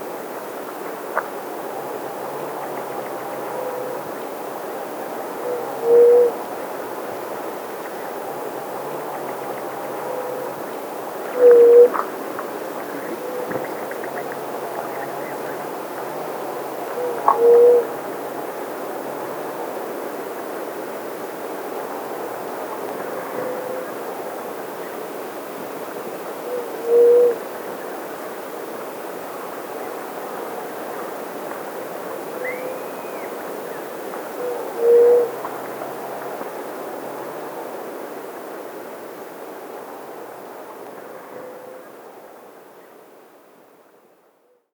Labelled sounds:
White-tipped Dove (Leptotila verreauxi)
- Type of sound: song